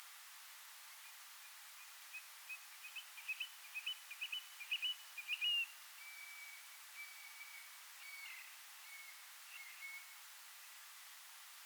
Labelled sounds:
Eurasian Stone-curlew (Burhinus oedicnemus)
- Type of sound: nocturnal flight call
- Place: Hérouville-Saint-Clair, Calvados, Normandie, France
- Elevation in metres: 20
- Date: 2020-04-17 03:05